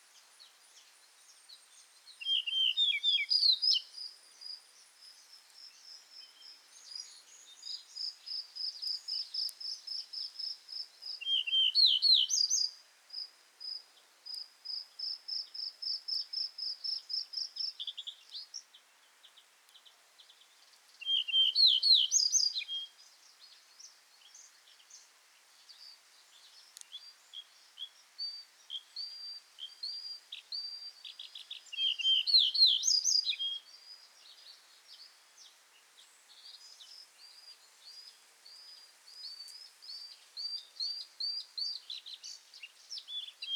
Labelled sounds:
Bluethroat (Luscinia svecica)
- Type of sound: song